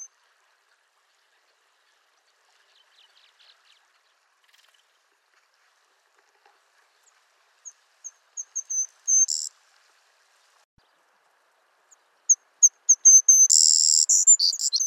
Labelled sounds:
Savannah Sparrow (Passerculus sandwichensis)